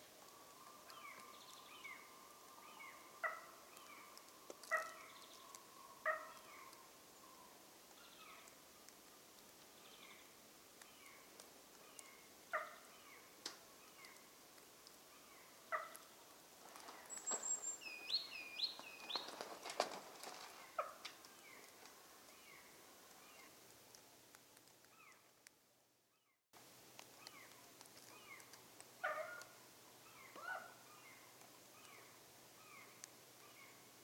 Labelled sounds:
Northern Goshawk (Accipiter gentilis)
- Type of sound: call